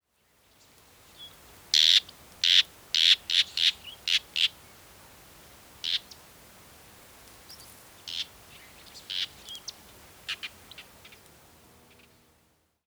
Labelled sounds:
House Wren (Troglodytes aedon)
- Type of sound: call
- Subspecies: chilensis
- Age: adult
- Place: Mahuida - Sendero Guayacan, Chile
- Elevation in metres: 1000
- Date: 2024-04-08 09:30
- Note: ZOOM0001 - chercan 2.wav